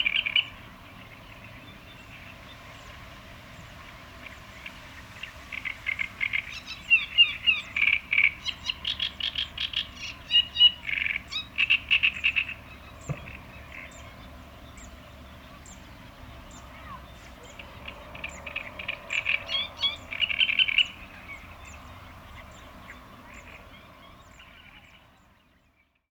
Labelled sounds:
Great Reed Warbler (Acrocephalus arundinaceus)
- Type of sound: song